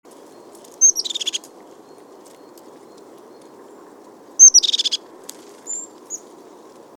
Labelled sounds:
European Crested Tit (Lophophanes cristatus)
- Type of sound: call (song?)
- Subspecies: mitratus
- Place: Blaricummer Heide, Blaricum, Netherlands
- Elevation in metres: 30
- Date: 2009-01-30 11:00
- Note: Call of pair member